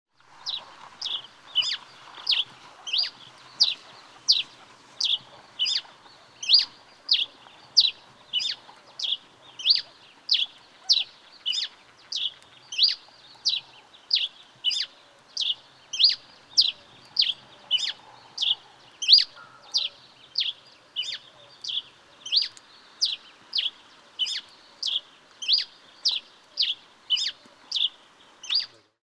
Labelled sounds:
Cape Sparrow (Passer melanurus)